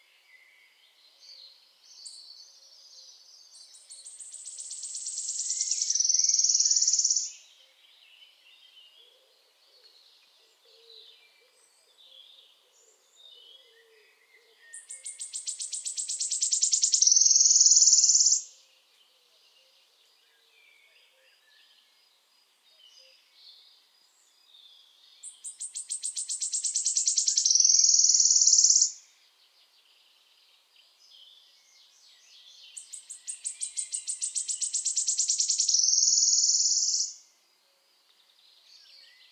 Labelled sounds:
Wood Warbler (Phylloscopus sibilatrix)
- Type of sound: song